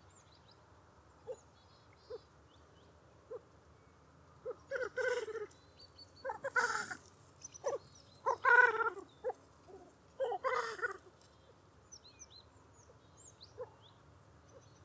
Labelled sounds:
Black Grouse (Lyrurus tetrix)
- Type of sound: song